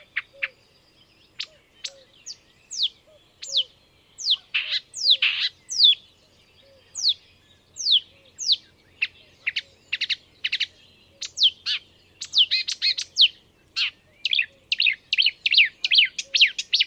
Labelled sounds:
Marsh Warbler (Acrocephalus palustris)
- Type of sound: song